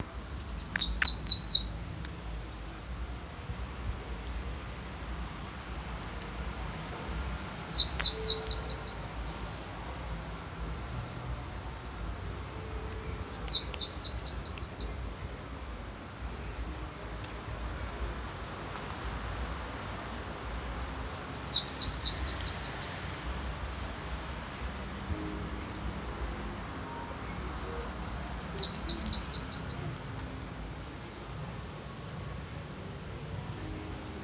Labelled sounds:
Bananaquit (Coereba flaveola)
- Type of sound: song
- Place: Mangabeira, João Pessoa, Paraíba, Brazil
- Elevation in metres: 40
- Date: 2016-09-30 14:30
- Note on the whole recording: In urban area